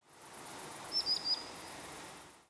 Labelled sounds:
Common Sandpiper (Actitis hypoleucos)
- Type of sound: nocturnal flight call
- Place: Ballan-Miré, Indre-et-Loire, Centre, France
- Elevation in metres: 90
- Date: 2021-08-21 01:00
- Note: High-pass filtered (1000Hz, 6dB). fr-2le + em172